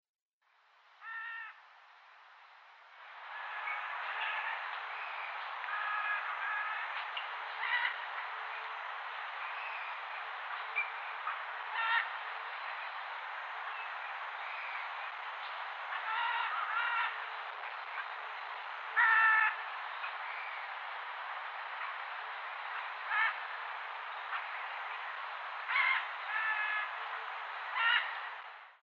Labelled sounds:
Military Macaw (Ara militaris)
- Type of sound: call
- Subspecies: militaris
- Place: Colombia Reserva Los Besotes_Vereda Los Besotes (Cerro Los Besotes), municipio Valledupar, Cesar, Colombia
- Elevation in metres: 300
- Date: 2001-05-22